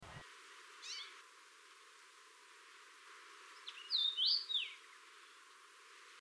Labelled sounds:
Common Rosefinch (Carpodacus erythrinus)
- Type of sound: call, song
- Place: Shetland, United Kingdom
- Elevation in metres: 10
- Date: 2011-10-15 15:00